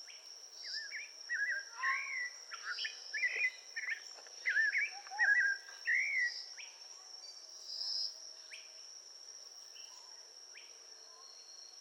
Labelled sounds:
Rufous-backed Thrush (Turdus rufopalliatus)
- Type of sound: song